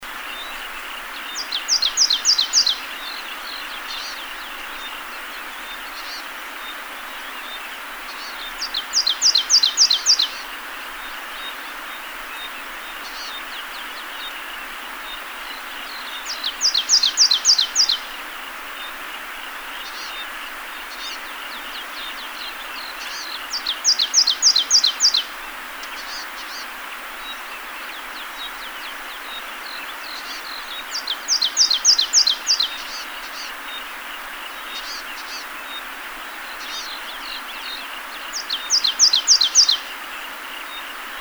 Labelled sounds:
Somali Bunting (Emberiza poliopleura)
- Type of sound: song
- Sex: male
- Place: Dawa river, Ethiopia
- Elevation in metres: 750
- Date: 2011-11-11 06:25
- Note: On top of bush, singing. Roar of thunderous river somewhat filtered out. Heavy rains in days before